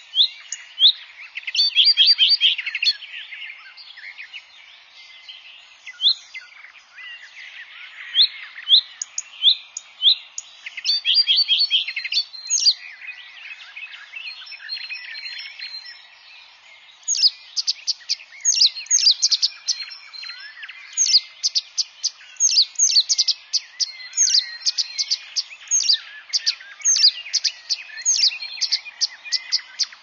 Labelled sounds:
Blyth's Reed Warbler (Acrocephalus dumetorum)